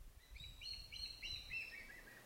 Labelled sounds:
Common Black Hawk (Buteogallus anthracinus)
- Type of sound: song
- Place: Río Escameca, Rivas, Nicaragua
- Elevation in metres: 10
- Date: 2014-11-16 07:30